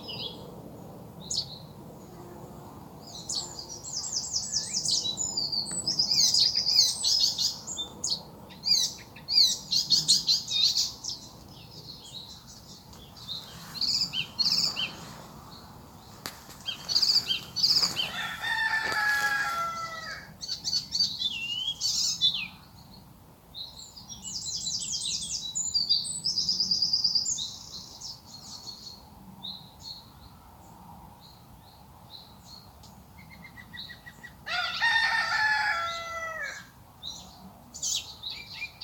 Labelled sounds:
Icterine Warbler (Hippolais icterina)
- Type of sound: song